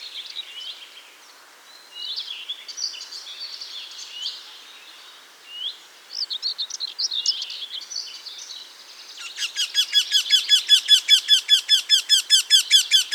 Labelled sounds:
Eurasian Wryneck (Jynx torquilla)
- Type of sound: song